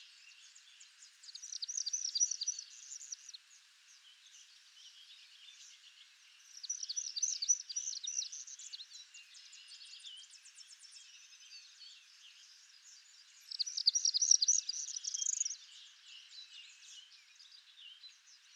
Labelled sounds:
Northern Parula (Setophaga americana)